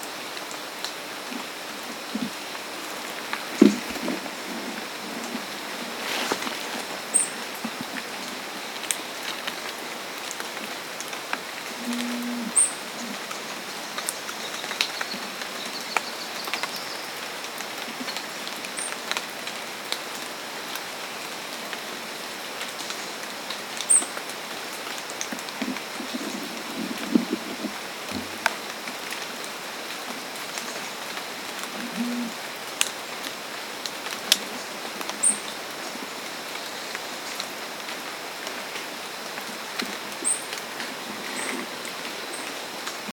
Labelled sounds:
Yellow-crowned Flowerpecker (Dicaeum anthonyi)
- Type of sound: call